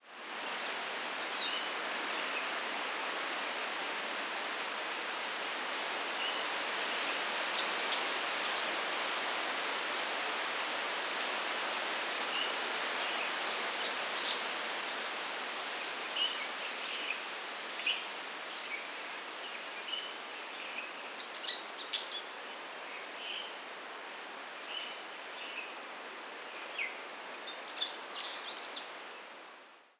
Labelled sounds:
Reunion Stonechat (Saxicola tectes)
- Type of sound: song
- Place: Forêt de Mare Longue, Saint-Philippe, Reunion Island, France
- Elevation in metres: 120
- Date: 2017-09-27 10:00